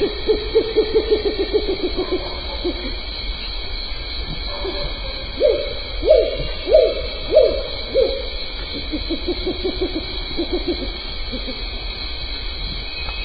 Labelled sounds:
Mottled Owl (Strix virgata)